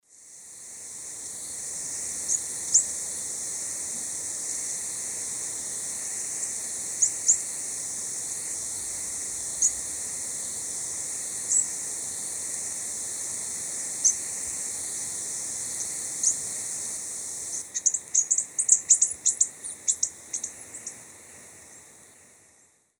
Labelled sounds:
Lacrimose Mountain Tanager (Anisognathus lacrymosus)
- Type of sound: call
- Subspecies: palpebrosus
- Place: Morona-Santiago: upper Gualaceo-Limón road, Ecuador
- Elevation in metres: 2900